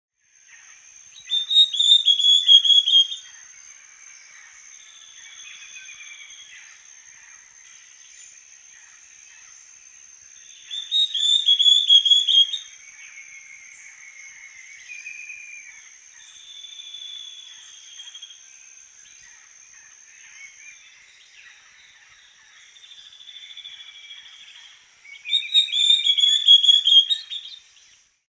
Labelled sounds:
Amazonian Grosbeak (Cyanoloxia rothschildii)
- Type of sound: song
- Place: Lower Rio Caura area, Bolivar, Venezuela
- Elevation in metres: 50
- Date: 1997-03-26 07:00
- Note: ID certainty 100%. (Archiv. tape 55 side A track 15 seq. A)